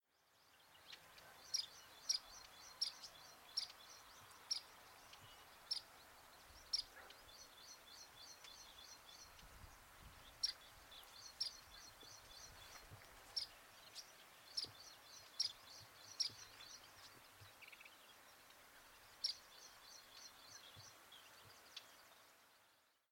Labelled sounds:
Indian Silverbill (Euodice malabarica)
- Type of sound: call
- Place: Rann Riders, India
- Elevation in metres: 30
- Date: 2020-02-12 14:00
- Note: Calls from single bird perched nearby